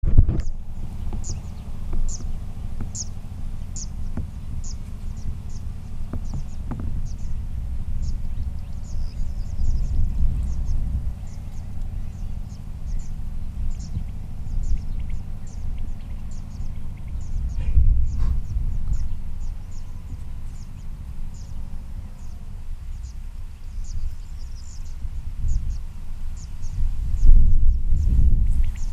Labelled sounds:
Zitting Cisticola (Cisticola juncidis)
- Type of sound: song
- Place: bollullos par del condado, huelva, andalucía, Spain
- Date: 2014-05-24